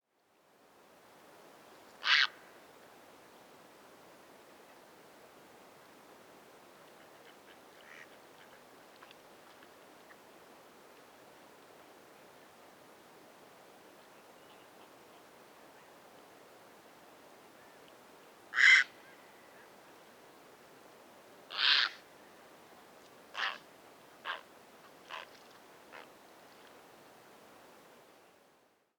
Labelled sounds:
Grey Heron (Ardea cinerea)
- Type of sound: alarm call, flight call
- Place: Sääre, Saaremaa Parish, Saare maakond, Estonia
- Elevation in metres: 0
- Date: 2023-10-24 08:00